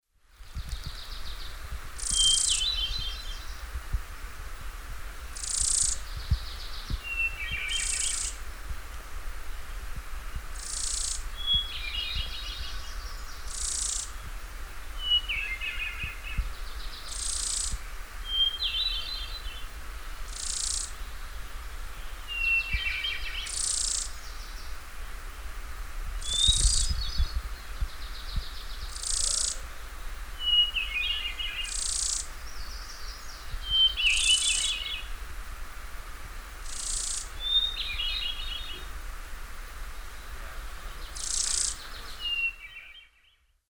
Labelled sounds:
Crescent-chested Warbler (Oreothlypis superciliosa)
- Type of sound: song
- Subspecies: sodalis
- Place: Morse Canyon Trailhead, Chiricahua Mtns, Cochise County, Arizona, United States
- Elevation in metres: 2000
- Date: 2020-05-02 05:35